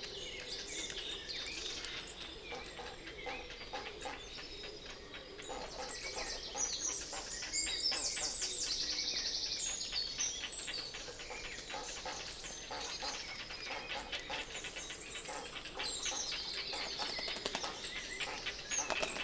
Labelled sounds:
Grey Heron (Ardea cinerea)